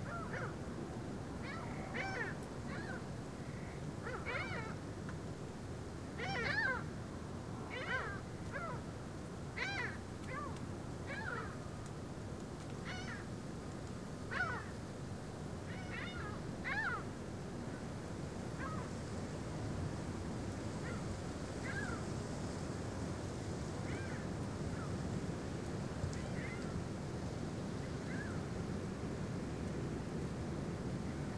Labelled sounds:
Mediterranean Gull (Ichthyaetus melanocephalus)